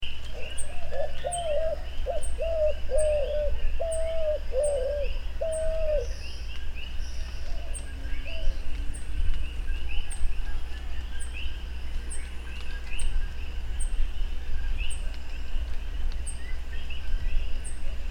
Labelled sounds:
White-winged Dove (Zenaida asiatica)
- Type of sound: song
- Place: Ceiba Country Inn, Ceiba, Saco, Puerto Rico
- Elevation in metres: 150
- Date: 2014-03-06 18:18